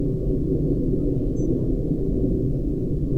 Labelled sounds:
Spotted Flycatcher (Muscicapa striata)
- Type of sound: nocturnal flight call
- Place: Rosslare Harbour, Wexford, County Wexford, Ireland
- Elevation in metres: 20
- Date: 2022-08-26 23:00